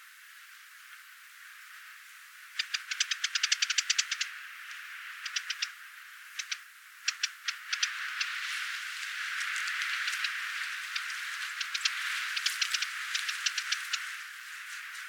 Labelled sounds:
Sardinian Warbler (Curruca melanocephala)
- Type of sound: alarm call